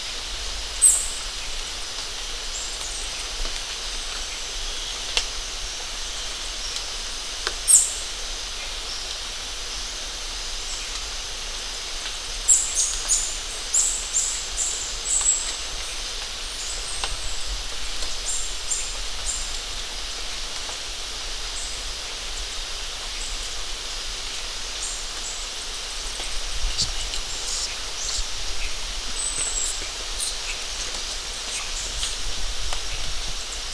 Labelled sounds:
Yellow-throated Bush Tanager (Chlorospingus flavigularis)
- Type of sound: call
- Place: Wild Sumaco Lodge, Cantón Archidona, Napo, Ecuador
- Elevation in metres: 1500
- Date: 2024-03-07 16:02